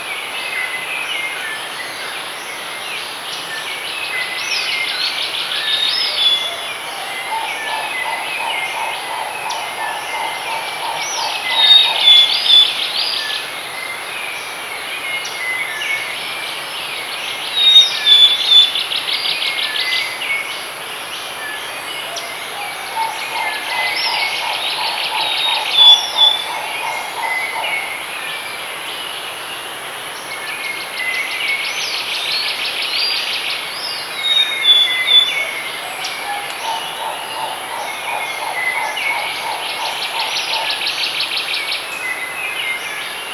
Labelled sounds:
Swynnerton's Robin (Swynnertonia swynnertoni)
- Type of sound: song